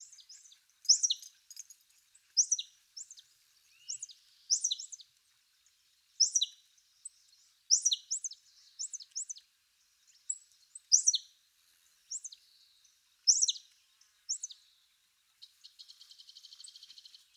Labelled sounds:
Bridled Sparrow (Peucaea mystacalis)
- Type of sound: call
- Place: San Augustin Etla, camino al bosque, Mexico
- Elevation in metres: 1900
- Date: 2022-06-11 09:31